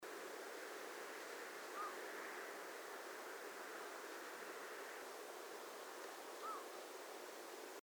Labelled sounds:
Eurasian Bittern (Botaurus stellaris)
- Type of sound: call, flight call, migration, nocturnal, trekroep
- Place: Mookerhei, Mook en Middelaar, Limburg, Netherlands
- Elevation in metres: 40
- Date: 2018-10-22 22:58